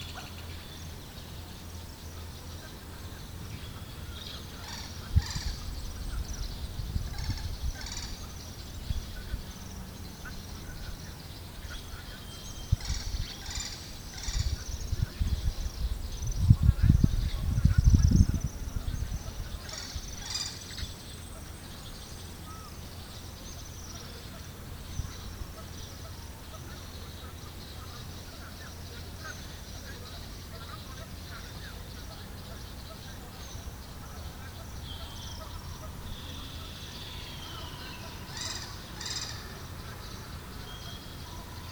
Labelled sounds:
Black-headed Lapwing (Vanellus tectus)
- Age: adult
- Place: University Campus, Maiduguri, Borno, Nigeria
- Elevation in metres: 340
- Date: 2020-08-08 18:00
- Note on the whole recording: On muddy ground in a built-up area